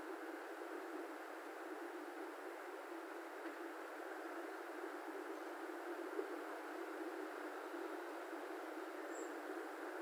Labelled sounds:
Common Blackbird (Turdus merula)